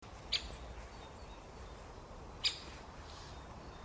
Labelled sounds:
Great Spotted Woodpecker (Dendrocopos major)
- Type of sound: call
- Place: Handschuhsheimer Feld, (near Heidelberg), Baden-Württemberg, Germany
- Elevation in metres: 110
- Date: 2019-02-21 10:49